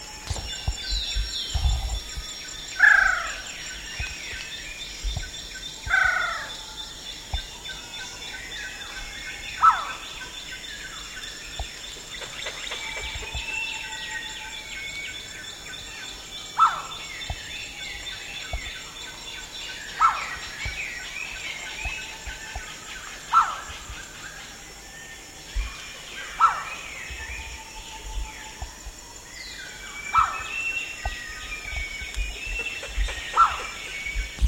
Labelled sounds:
Malayan Banded Pitta (Hydrornis irena)
- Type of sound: call, song
- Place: Taman Negara, Pahang, Malaysia
- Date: 1998-05-22
- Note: Previously published on AVoCet as AV5492. Certainty: 100%. ID determined by: not specifically indicated; recordist normally sees birds recorded and indicates if any question; distinctive. GPS: xeno-canto